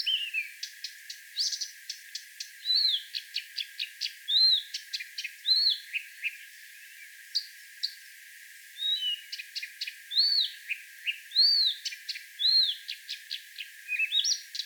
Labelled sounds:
Blyth's Reed Warbler (Acrocephalus dumetorum)
- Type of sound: song